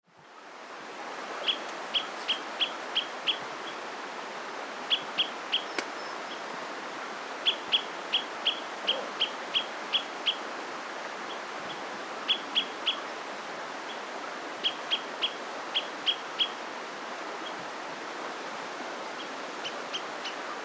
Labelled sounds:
Smoke-colored Pewee (Contopus fumigatus)
- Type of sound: call
- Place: Hoya de Loja, Parque Industrial, Ecuador
- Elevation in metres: 2000
- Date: 2017-09-06 08:00